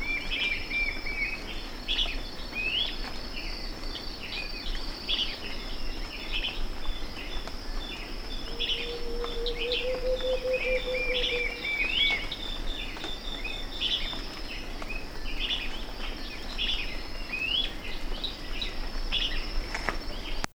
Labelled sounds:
Fuscous Flycatcher (Cnemotriccus fuscatus)
- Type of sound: dawn song